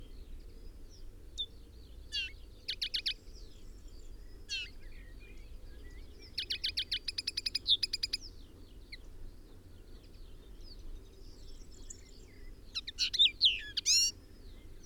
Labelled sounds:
Common Linnet (Linaria cannabina)
- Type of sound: song
- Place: Ryedale District (near Helperthorpe), North Yorkshire, England, United Kingdom
- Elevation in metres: 80
- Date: 2010-05-27 06:30